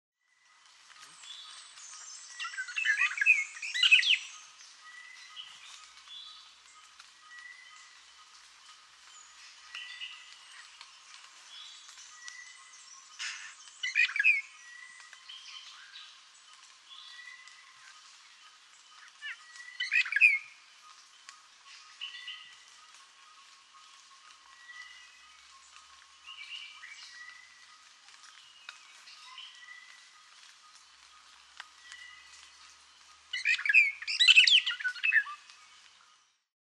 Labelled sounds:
Black-bellied Starling (Notopholia corusca)
- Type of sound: song
- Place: Dlinza Forest Nature Reserve, Kwazulu-Natal, South Africa
- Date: 2014-11-01 07:00